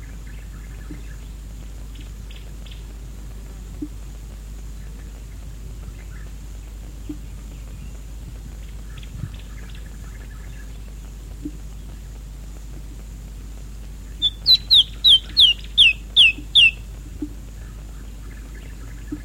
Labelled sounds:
Splendid Sunbird (Cinnyris coccinigastrus)
- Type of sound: song